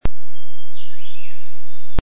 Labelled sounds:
Speckle-breasted Wren (Pheugopedius sclateri)
- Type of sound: song
- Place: Ayampe river valley, Ecuador